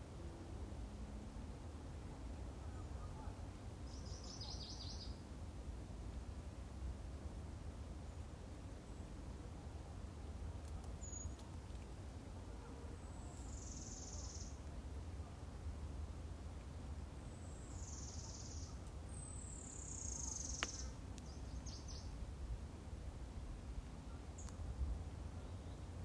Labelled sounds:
Buff-barred Warbler (Phylloscopus pulcher)